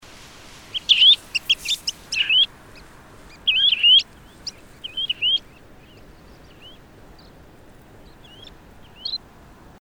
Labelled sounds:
Semipalmated Plover (Charadrius semipalmatus)
- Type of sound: call
- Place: Damon Point, Grays Harbor Co., Washington, United States
- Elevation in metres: 0
- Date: 2011-12-24 12:00
- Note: calls from a small group of birds flushing